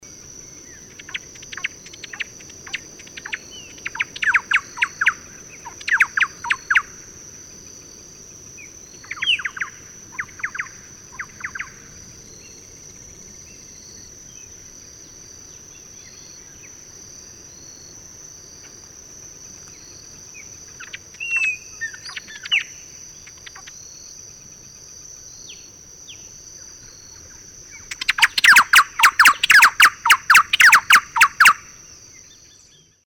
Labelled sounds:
Thrush-like Wren (Campylorhynchus turdinus)
- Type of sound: call, duet, song, song in duet
- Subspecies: unicolor
- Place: Brazil Aquidauana, MS. Fazenda Aguapé, Brazil
- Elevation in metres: 128
- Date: 2004-07-16 08:08